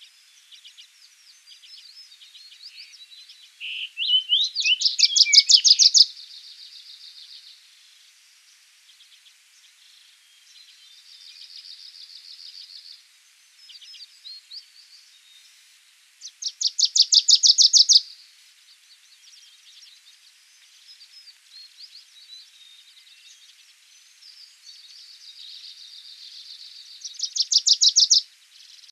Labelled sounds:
Wilson's Warbler (Cardellina pusilla)
- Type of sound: song